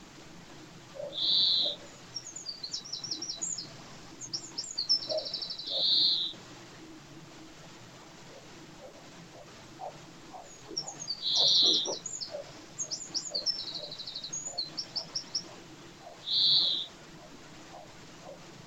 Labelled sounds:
European Greenfinch (Chloris chloris)
- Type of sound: song
- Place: Cuenca Alta del Manzanares (near Soto del Real), Madrid, Comunidad de Madrid, Spain
- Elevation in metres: 900
- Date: 2019-05-15 9:52
- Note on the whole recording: Grabación integra amplificada